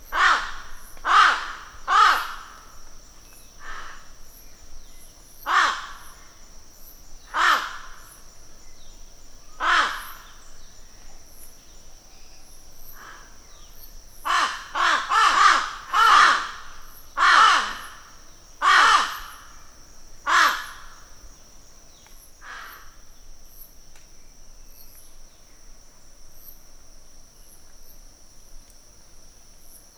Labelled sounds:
White-billed Crow (Corvus woodfordi)
- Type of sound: call